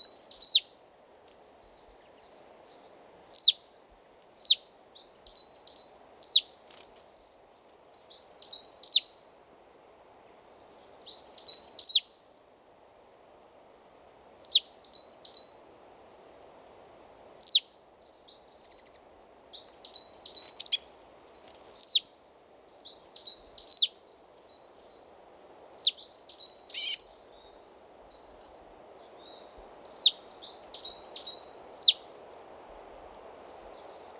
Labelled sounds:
Coal Tit (Periparus ater)
- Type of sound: alarm call